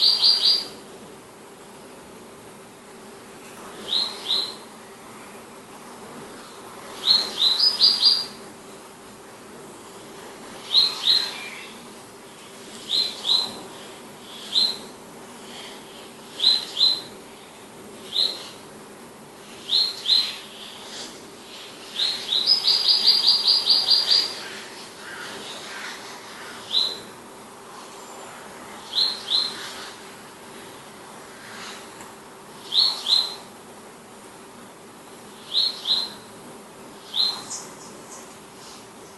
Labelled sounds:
Palestine Sunbird (Cinnyris osea)
- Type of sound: call